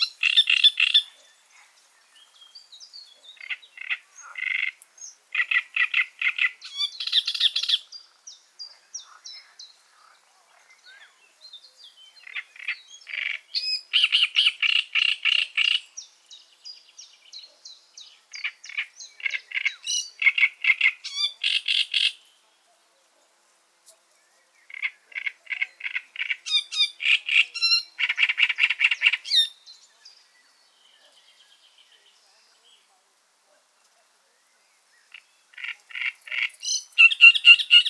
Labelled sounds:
Great Reed Warbler (Acrocephalus arundinaceus)
- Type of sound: song